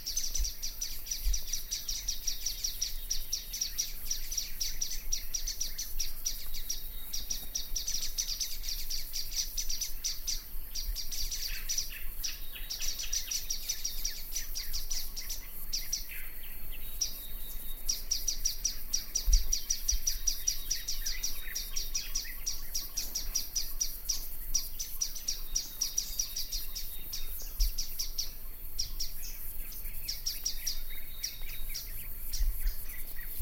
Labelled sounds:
Black-faced Prinia (Prinia melanops)
- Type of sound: call